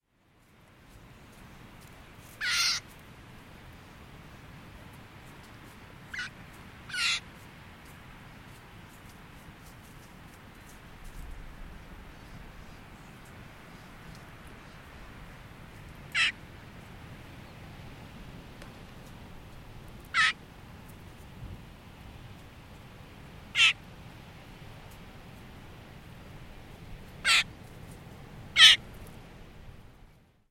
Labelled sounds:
Espanola Mockingbird (Mimus macdonaldi)
- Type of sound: call
- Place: Galápagos Islands, Ecuador
- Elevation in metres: 30
- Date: 2016-08-03 09:30
- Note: Natural calls of bird on path, one of two very close